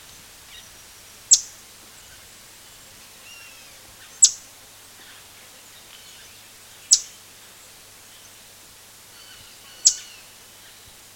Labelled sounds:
Pygmy Cupwing (Pnoepyga pusilla)
- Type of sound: call
- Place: Lalitpur (near Godawari), Bagmati, Central Development Region, Nepal
- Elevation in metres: 1700
- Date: 1987-01-19 12:00
- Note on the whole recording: One in dense undergrowth of forested ravine at foot of mountain, at 1650m